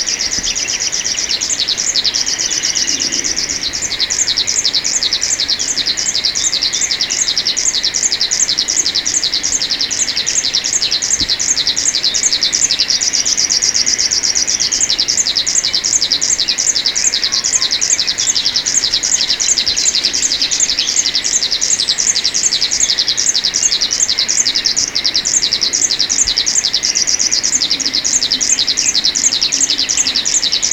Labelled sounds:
River Warbler (Locustella fluviatilis)